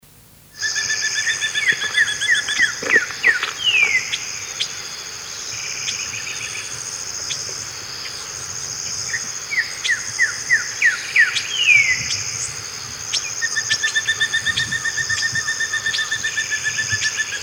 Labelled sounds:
Spot-breasted Woodpecker (Colaptes punctigula)
- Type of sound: call
- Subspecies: guttatus
- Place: Napo: 3 km NW Guagua Sumaco, Ecuador
- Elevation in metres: 1260
- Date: 1997-03-01 07:25